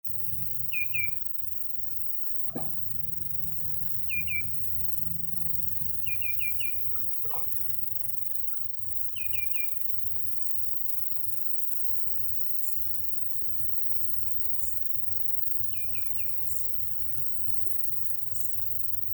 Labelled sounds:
Common Greenshank (Tringa nebularia)
- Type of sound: flight call
- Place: Sânpaul, Martinis, Harghita County, Romania
- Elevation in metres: 486
- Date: 2021-08-24 12:31